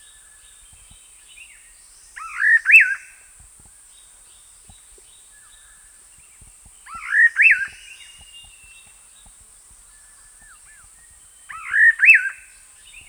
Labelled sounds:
Silver-eared Laughingthrush (Trochalopteron melanostigma)
- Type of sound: call